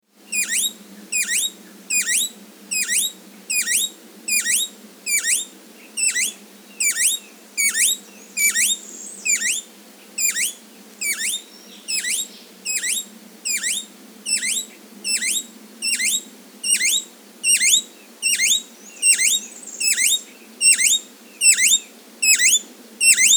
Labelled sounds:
Green-backed Becard (Pachyramphus viridis)
- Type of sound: song
- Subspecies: viridis
- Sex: male
- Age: adult
- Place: Vitória da Conquista, Bahia, Brazil
- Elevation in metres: 900
- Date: 2022-09-30 10:56